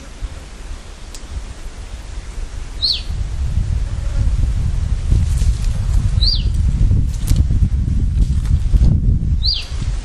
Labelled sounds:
Micronesian Myzomela (Myzomela rubratra)
- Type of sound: call